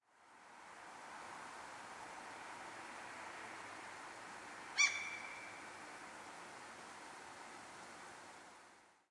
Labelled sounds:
Common Gull (Larus canus)
- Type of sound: nocturnal flight call
- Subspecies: canus
- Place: Landsort, Nynäshamn Municipality, Stockholms län, Sweden
- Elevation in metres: 10
- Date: 2022-03-31 01:30